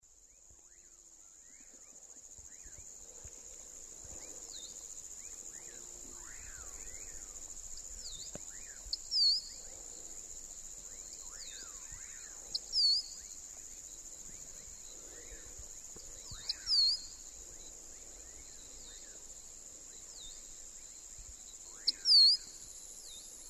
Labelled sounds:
Spot-tailed Nightjar (Hydropsalis maculicaudus)
- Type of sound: song
- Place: Hacienda Vuelta Larga, Venezuela
- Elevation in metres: 100
- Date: 2007-04-12 05:00